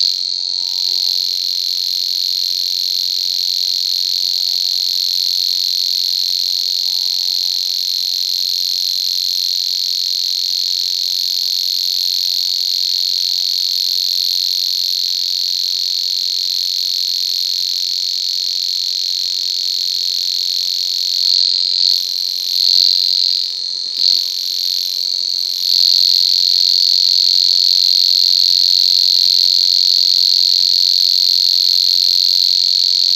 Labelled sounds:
Savi's Warbler (Locustella luscinioides)
- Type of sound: song